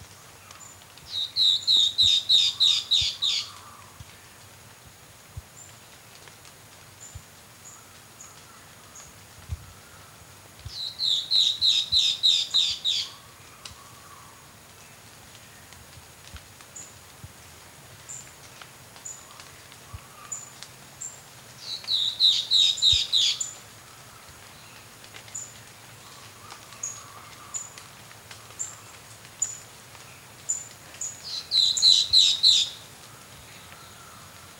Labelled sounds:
Star-throated Antwren (Rhopias gularis)
- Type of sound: song